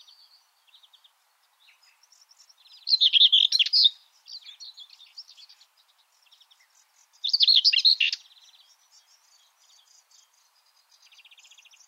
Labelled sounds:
Common Whitethroat (Curruca communis)
- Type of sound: song